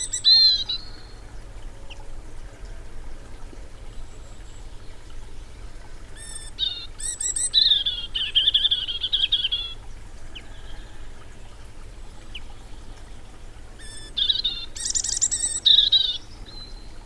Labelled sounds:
European Robin (Erithacus rubecula)
- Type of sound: song